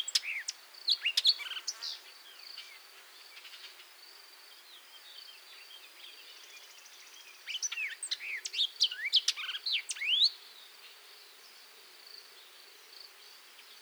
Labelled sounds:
Hooded Oriole (Icterus cucullatus)